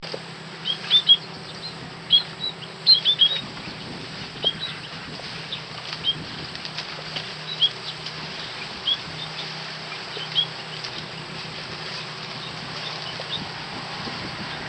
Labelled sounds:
Grey-crowned Mannikin (Lonchura nevermanni)
- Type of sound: call
- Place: Kurik, Kabupaten Merauke, Papua, Indonesia
- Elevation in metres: 2
- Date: 2019-08-28 14:00
- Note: EDITING: Normalized, and filtered out some background noise. HABITAT: Scrub adjacent fallow rice fields. BEHAVIOR: A whole flock, which was loosely associating with Crimson Finches. PLUMAGE: Mix of adults and juveniles